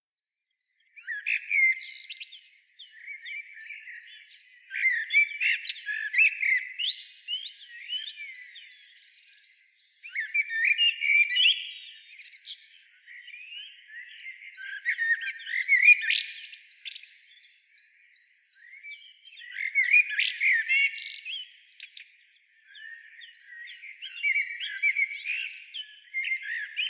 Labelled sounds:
Common Blackbird (Turdus merula)
- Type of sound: song
- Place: Essen-Werden, Ruhrgebiet, Nordrhein-Westfalen, Germany
- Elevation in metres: 90
- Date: 2016-05-28 04:51